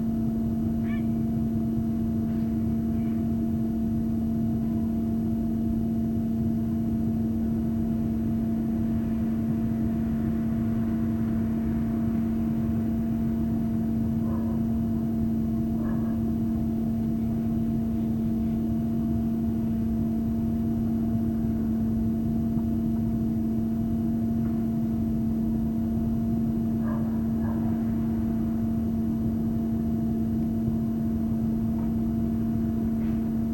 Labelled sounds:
Grey Heron (Ardea cinerea)
- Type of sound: flight call, nocturnal flight call
- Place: Arrondissement de Carpentras (near Bédoin), Vaucluse, Provence-Alpes-Côte d'Azur, France
- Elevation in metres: 340
- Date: 2024-02-18 19:00